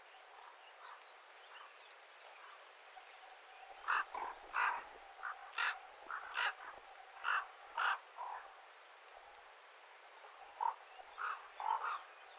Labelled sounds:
Yellowhammer (Emberiza citrinella)
- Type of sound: song